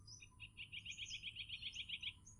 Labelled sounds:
Pied Triller (Lalage nigra)
- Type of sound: song
- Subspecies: nigra
- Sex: male
- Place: Sarawak State Library Recreational Park, Kuching, Sarawak, Malaysia
- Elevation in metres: 12
- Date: 2018-11-25 07:40
- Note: Background noise was filtered from the recording. The male bird was seen on a 11.8 m Ficus benjamina tree at the height of 6.2 m from ground in an urban park. It was seen to be foraging while emitting the vocal output